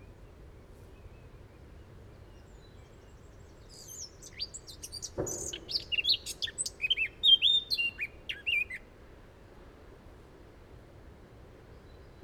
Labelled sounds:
Eurasian Blackcap (Sylvia atricapilla)
- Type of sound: song